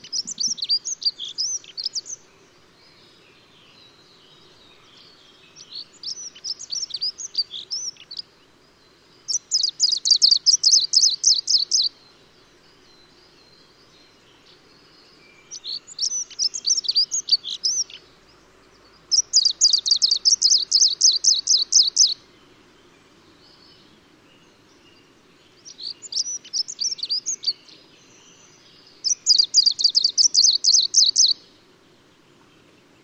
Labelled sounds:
Greenish Warbler (Phylloscopus trochiloides)